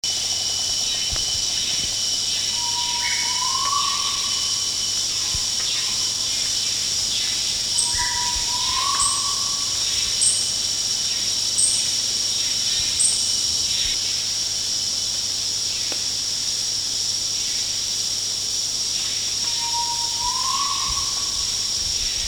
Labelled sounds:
Malayan Peacock-Pheasant (Polyplectron malacense)
- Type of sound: song
- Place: Jelebu District (near Simpang Pertang), Negeri Sembilan, Malaysia
- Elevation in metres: 130
- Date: 1986-02-02 18:10